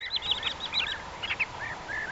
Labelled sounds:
Ruddy Turnstone (Arenaria interpres)
- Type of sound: flight call
- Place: Stemasy, Russian Federation
- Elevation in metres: 105
- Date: 2012-07-27